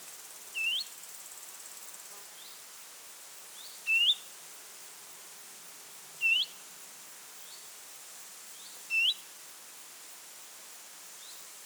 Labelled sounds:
Willow Warbler (Phylloscopus trochilus)
- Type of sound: call
- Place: La Chapelle-en-Lafaye, Loire, Auvergne-Rhône-Alpes, France
- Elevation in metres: 1200
- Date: 2019-08-24 17:30
- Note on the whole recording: Bird singing from low trees in a clearing amongst coniferous forest plantations (mostly Pseudotsuga menziesii). Background noises: bugs Distance: <3m Equipment: Tascam DR-100mkIII + Sennheiser ME66/K6 + Rycote Super Softie Edits: -6dB high-pass filter at 1500Hz